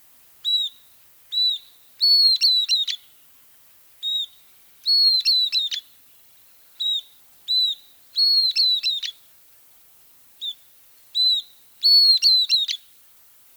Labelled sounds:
Northern Beardless Tyrannulet (Camptostoma imberbe)
- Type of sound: dawn song